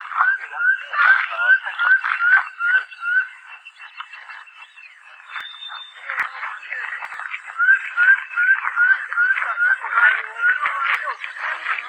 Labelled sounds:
Forest Wood Hoopoe (Phoeniculus castaneiceps)
- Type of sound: song
- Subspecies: castaneiceps
- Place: Aboabo, Ghana
- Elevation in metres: 200
- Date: 2012-03-12 9:05